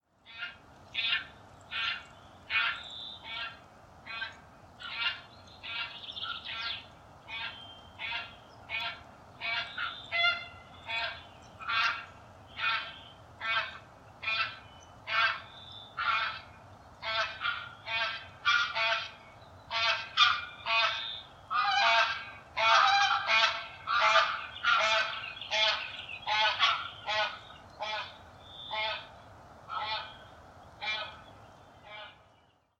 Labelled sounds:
Taiga Bean Goose (Anser fabalis)
- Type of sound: flight call
- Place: Väster-Stormyran, Lycksele, Västerbottens, Sweden
- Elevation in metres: 460
- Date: 2020-05-26 06:00